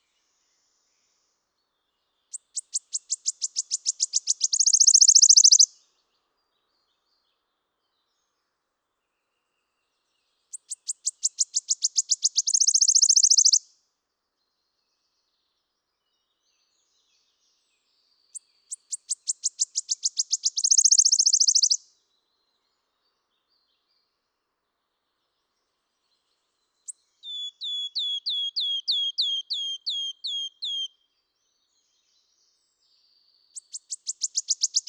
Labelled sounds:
Wood Warbler (Phylloscopus sibilatrix)
- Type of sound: song